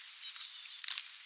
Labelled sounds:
Great Tit (Parus major)
- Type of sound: call
- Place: Hamburg, Hamburg, Germany
- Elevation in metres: 30
- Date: 2016-09-16 12:30
- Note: A series of 4 nasal notes - heard in the vicinity of a large mixed flock of forest birds such as goldcrests and nuthatches; habitat is mixed forest at Jewish Cemetery. Recording amplified and filtered for clarity. Thanks to the XC community for assistance with ID